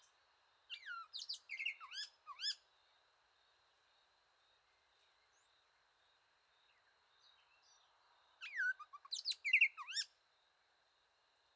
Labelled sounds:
Blue Mockingbird (Melanotis caerulescens)
- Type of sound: song
- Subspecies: caerulescens
- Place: MEX OAX MONTE ALBAN, Mexico
- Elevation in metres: 1800
- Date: 2022-07-05 09:07